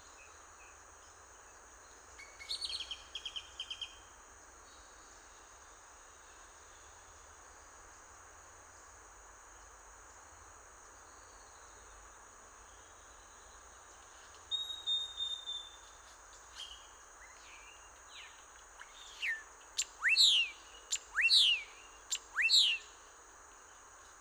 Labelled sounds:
Melodious Blackbird (Dives dives)